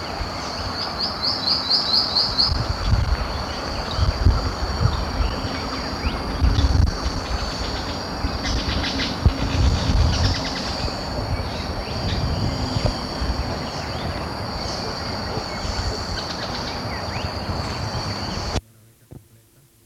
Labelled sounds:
Slaty Monarch (Mayrornis lessoni)
- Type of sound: call